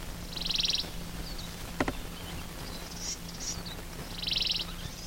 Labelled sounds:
Grey-backed Cisticola (Cisticola subruficapilla)
- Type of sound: call
- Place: Jansenville, Eastern Cape, South Africa
- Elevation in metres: 440
- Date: 2014-08-01 10:30